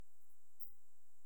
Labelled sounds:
Dark Bush-cricket (Pholidoptera griseoaptera)
- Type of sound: calling song
- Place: Vaals, Vijlen, Groenenweg, Netherlands
- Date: 2017-09-17 02:30